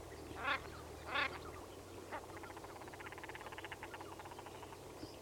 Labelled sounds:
Common Shelduck (Tadorna tadorna)
- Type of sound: call
- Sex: female
- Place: Courtils, Manche, Normandie, France
- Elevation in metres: 0
- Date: 2022-02-11 15:00